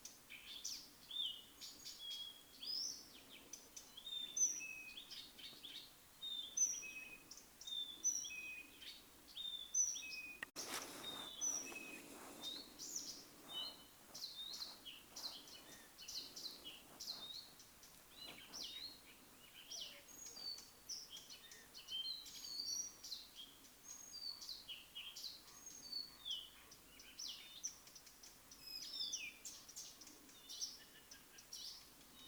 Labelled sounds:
Blyth's Reed Warbler (Acrocephalus dumetorum)
- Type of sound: song